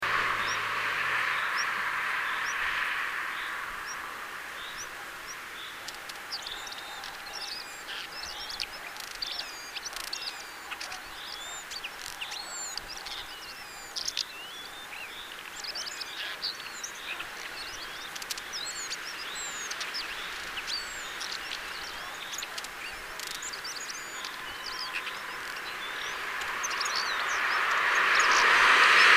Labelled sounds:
European Stonechat (Saxicola rubicola)
- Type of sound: subsong
- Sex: male
- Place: Fredpol, Poland
- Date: 2011-04-03
- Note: sang after full song, begining from one from calls and into quiet song - or sub song, bill barely opened